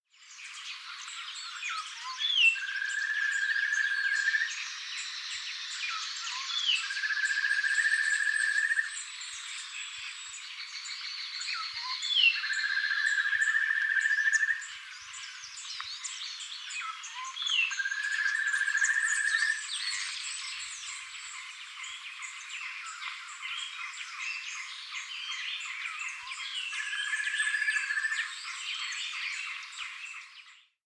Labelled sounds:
Peruvian Wren (Cinnycerthia peruana)
- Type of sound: song
- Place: Villa Rica-Oxapampa road, Pasco, Peru
- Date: 2008-08-03 06:00
- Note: ID certainty 95%. (Archiv. tape 536 side A track 72 seq. B)